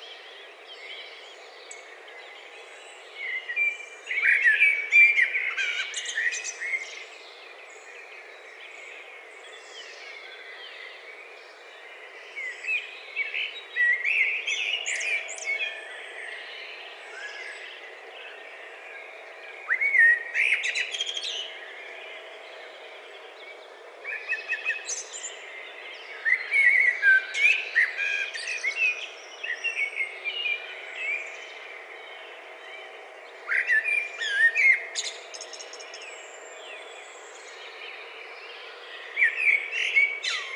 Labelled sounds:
Common Blackbird (Turdus merula)
- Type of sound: song
- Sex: male
- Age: adult
- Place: Feuguerolles-Bully (Feuguerolles bourg), Calvados, Normandie, France
- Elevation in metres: 60
- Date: 2024-03-21 06:17